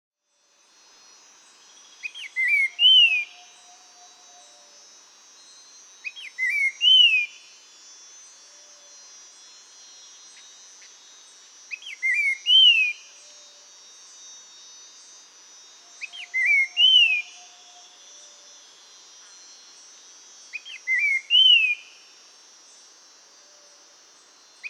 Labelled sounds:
Slate-colored Grosbeak (Saltator grossus)
- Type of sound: call, song
- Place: Mozeskreek area, W Suriname, Suriname
- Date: 2014-03-12 07:45